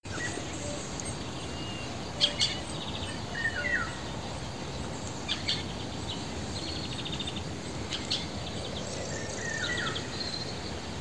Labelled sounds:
European Greenfinch (Chloris chloris)
- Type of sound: song
- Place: Cuenca Alta del Manzanares (near Soto del Real), Madrid, Comunidad de Madrid, Spain
- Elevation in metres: 900
- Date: 2020-05-23 9:28